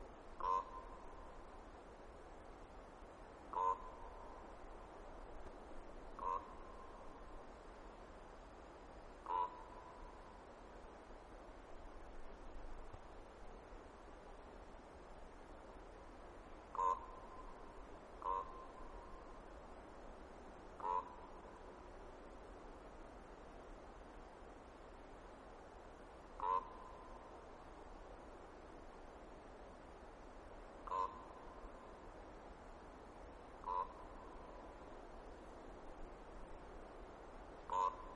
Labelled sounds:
Northern Raven (Corvus corax)
- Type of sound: call